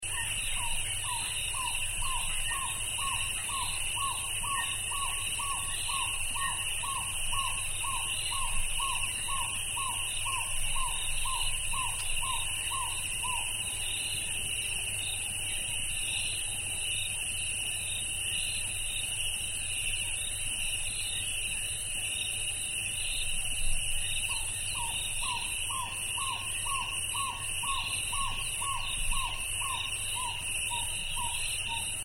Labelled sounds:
African Barred Owlet (Glaucidium capense)
- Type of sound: call
- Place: Tanda Tula Game Reserve, South Africa
- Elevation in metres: 500
- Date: 2008-11-19 05:00